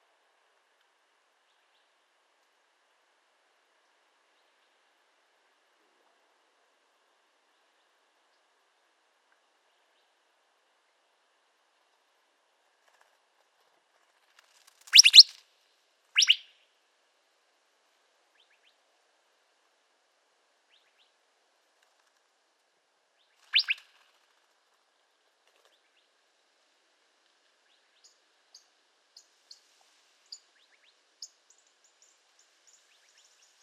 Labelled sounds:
Curve-billed Thrasher (Toxostoma curvirostre)
- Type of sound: dawn calling